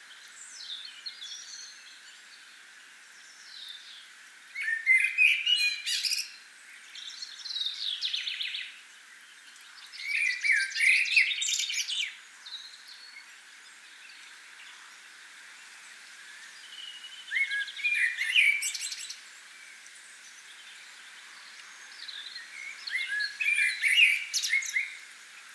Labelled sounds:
Common Blackbird (Turdus merula)
- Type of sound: song